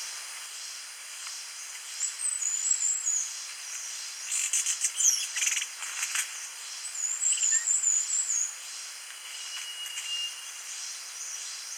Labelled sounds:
Chestnut-crowned Warbler (Phylloscopus castaniceps)
- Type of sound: song